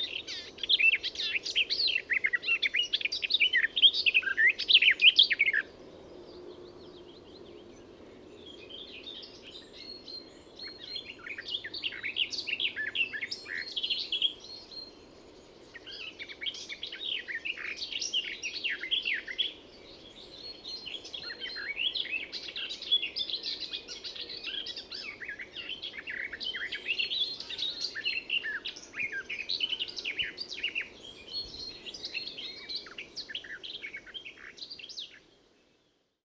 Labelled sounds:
Garden Warbler (Sylvia borin)
- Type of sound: song